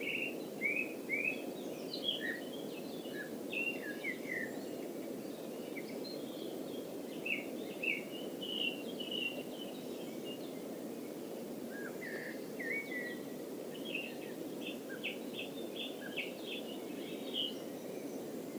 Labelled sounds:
Common Blackbird (Turdus merula)
- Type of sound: song